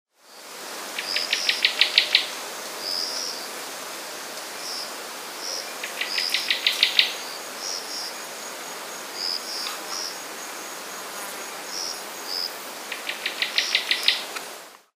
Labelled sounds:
Grey-backed Camaroptera (Camaroptera brevicaudata)
- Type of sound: song
- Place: Karura Forest, Nairobi, Kenya
- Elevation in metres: 1675
- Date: 2012-02-01 18:00